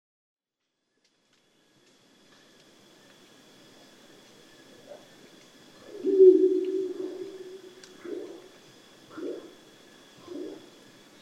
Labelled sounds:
Vermiculated Fishing Owl (Scotopelia bouvieri)
- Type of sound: song
- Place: Nyachisala Forest, Kakoma, Mwinilunga, Northwestern Province, Zambia
- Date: 2019-09-19 03:00